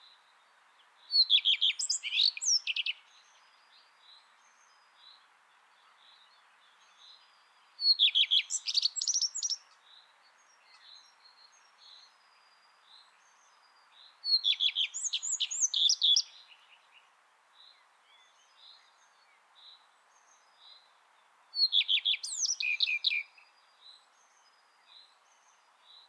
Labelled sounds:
Common Redstart (Phoenicurus phoenicurus)
- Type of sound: song